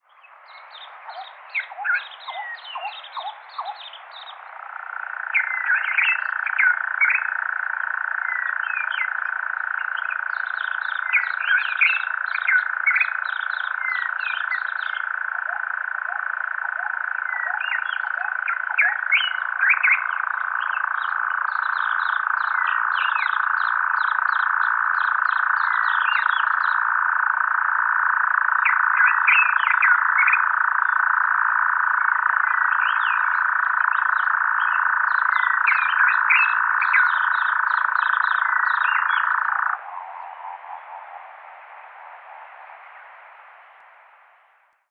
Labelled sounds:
Rufous-cheeked Nightjar (Caprimulgus rufigena)
- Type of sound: call
- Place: JB Marks Local Municipality, Southern DC, North West, South Africa
- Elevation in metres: 1500
- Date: 2019-09-11 05:30
- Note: A bird calls from the dense bush with the "warm-up" call, then goes into normal chur. It is followed by a second bird. At the end there is a "wind-down" call